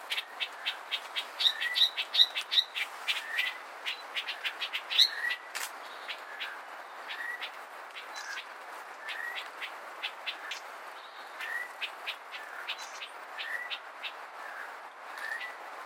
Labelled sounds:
Black-throated Wattle-eye (Platysteira peltata)